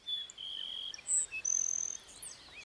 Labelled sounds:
Grassland Sparrow (Ammodramus humeralis)
- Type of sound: song
- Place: Conceição do Mato Dentro, Minas Gerais, Brazil
- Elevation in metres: 650
- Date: 2013-11-23 07:00